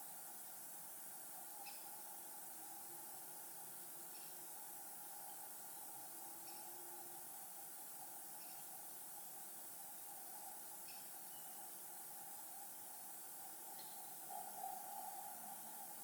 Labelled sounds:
Great Spotted Woodpecker (Dendrocopos major)
- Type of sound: alarm call